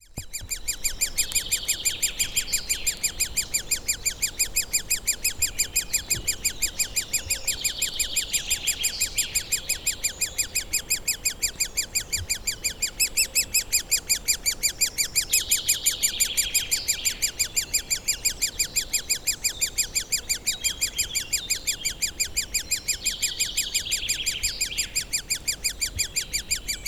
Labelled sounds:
Great Spotted Woodpecker (Dendrocopos major)
- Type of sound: begging call
- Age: juvenile
- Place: Gmina Wińsko (near Białawy Małe), wołowski, Województwo dolnośląskie, Poland
- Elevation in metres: 110
- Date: 2017-05-21 07:30
- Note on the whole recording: Low and high pass filter